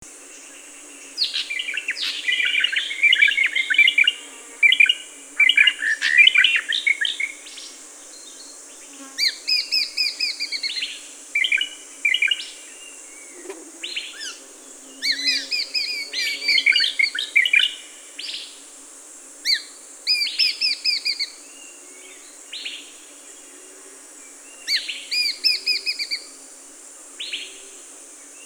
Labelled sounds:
Bronzed Drongo (Dicrurus aeneus)
- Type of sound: call
- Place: Netravali WLS, South Goa, Goa, India
- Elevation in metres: 200
- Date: 2009-05-08 06:10